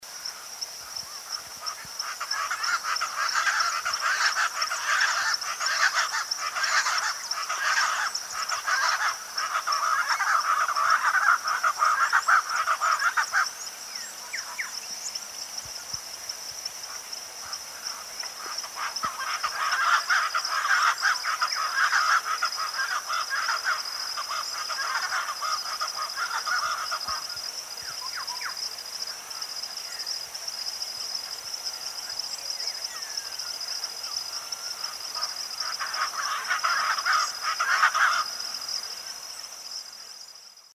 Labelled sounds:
Speckled Chachalaca (Ortalis guttata)
- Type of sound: song
- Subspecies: guttata
- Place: Reserva Extrativista Alto Juruá. Foz do Breu, Brazil
- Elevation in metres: 230
- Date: 1999-09-11 07:00